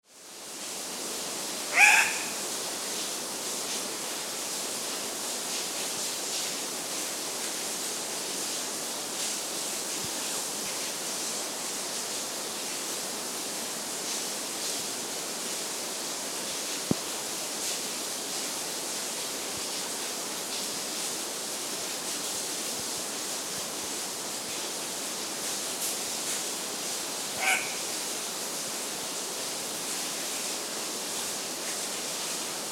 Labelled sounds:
Andean Cock-of-the-rock (Rupicola peruvianus)
- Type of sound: call
- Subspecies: aequatorialis
- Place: Bosque Protector El Paraíso (Gualaquiza - Morona Santiago), Ecuador
- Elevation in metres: 1600
- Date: 2014-04-15 17:30